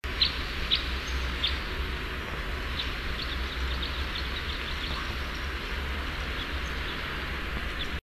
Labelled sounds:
Red Crossbill (Loxia curvirostra)
- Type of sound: flight call
- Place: Warszawa (near Warsaw), Warszawa, Masovian Voivodeship, Poland
- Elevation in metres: 70
- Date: 2013-10-28 15:00
- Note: Flowing the work of Magnus S. Robb the type of call from: